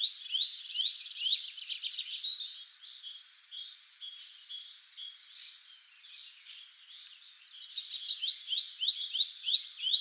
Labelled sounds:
Tree Pipit (Anthus trivialis)
- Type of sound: song